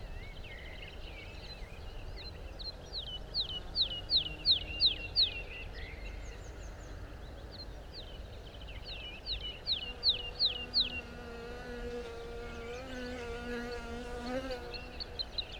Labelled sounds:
Woodlark (Lullula arborea)
- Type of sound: song